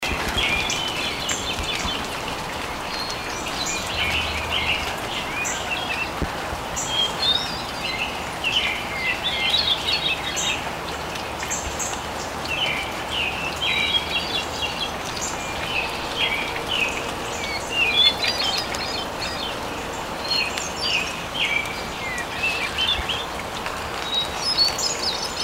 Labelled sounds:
Hermit Thrush (Catharus guttatus)
- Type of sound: song
- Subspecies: faxoni
- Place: Knoxville, Tennessee, United States
- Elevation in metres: 100
- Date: 2012-04-28
- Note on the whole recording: bird singing from the poplar in the back yard, after some rain so there is some water dripping